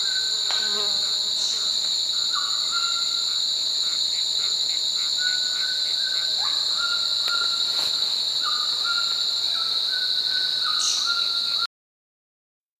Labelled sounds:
Yellow-green Grosbeak (Caryothraustes canadensis)
- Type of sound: call
- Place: PSF4, Colombia
- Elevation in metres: 180
- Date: 2019-08-10 09:00
- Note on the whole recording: 16, 12, and 8 seconds removed during the three silences